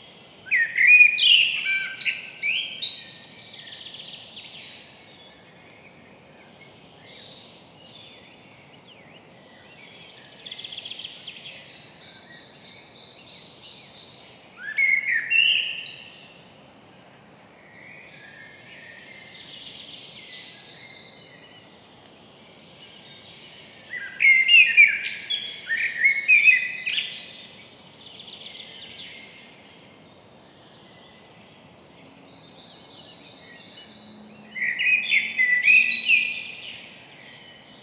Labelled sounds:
Common Blackbird (Turdus merula)
- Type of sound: song